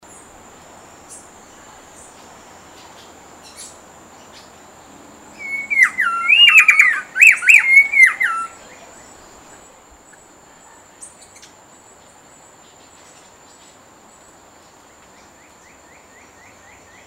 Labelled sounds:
Black-throated Wren (Pheugopedius atrogularis)
- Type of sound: duet, song
- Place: La Tirimbina Lodge, Costa Rica
- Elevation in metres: 150
- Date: 2012-07-11
- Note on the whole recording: after playback of XC106126